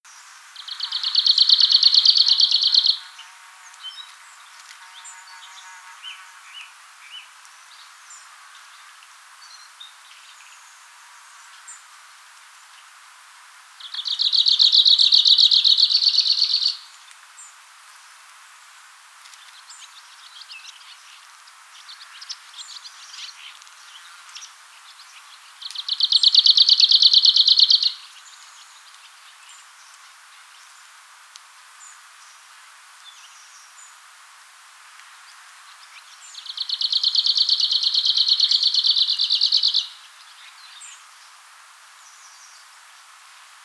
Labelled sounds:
Arctic Warbler (Phylloscopus borealis)
- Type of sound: song
- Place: Rechka Mishiha village at Baikal Ringing Station, Tankhoy, Irkutsk, Russian Federation
- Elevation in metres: 461
- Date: 2018-05-27 14:07